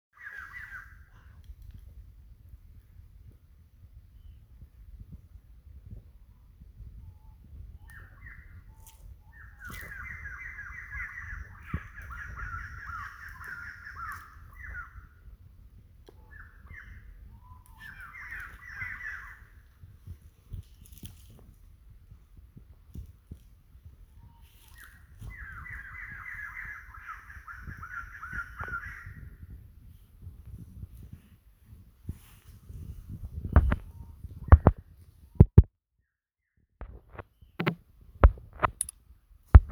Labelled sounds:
White-crested Laughingthrush (Garrulax leucolophus)
- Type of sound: call, song
- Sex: female, male
- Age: adult
- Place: Chhean Mukh (near Krong Preah Vihear), Preah Vihear, Preah Vihear Province, Cambodia
- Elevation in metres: 420
- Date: 2022-06-19 10:30